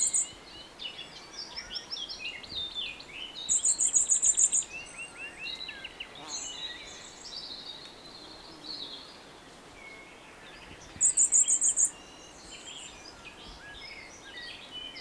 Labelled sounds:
Goldcrest (Regulus regulus)